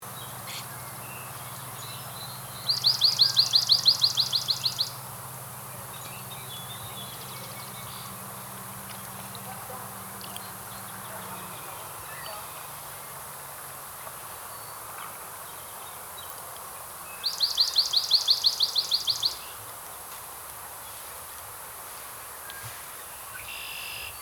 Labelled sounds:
Swamp Sparrow (Melospiza georgiana)
- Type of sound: song
- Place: Southwick Beach State Park, Jefferson County, New York, United States
- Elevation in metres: 80
- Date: 2024-04-08 11:30